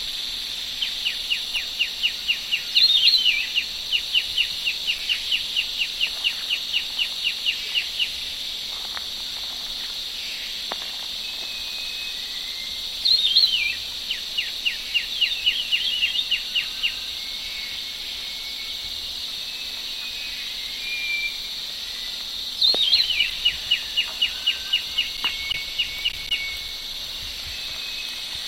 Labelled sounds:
Puff-backed Bulbul (Euptilotus eutilotus)
- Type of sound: call, song
- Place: Borneo Rainforest Lodge, Danum Valley, Sabah, Borneo, Malaysia
- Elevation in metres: 170
- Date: 2015-01-15 11:00
- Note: lots of insect noise